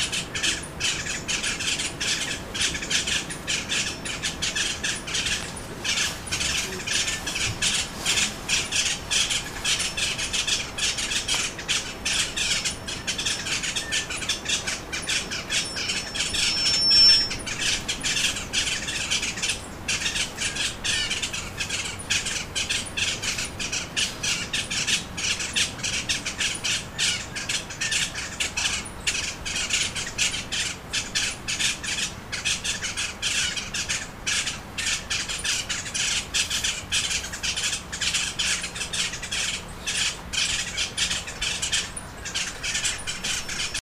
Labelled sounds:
Rufous Wren (Cinnycerthia unirufa)
- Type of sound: song